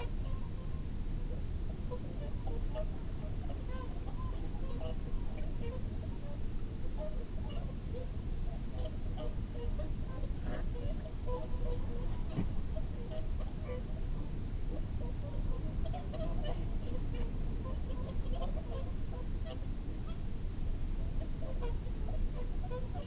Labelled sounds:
Whooper Swan (Cygnus cygnus)